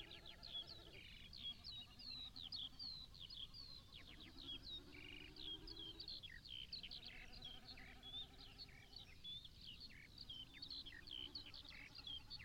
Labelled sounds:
Common Snipe (Gallinago gallinago)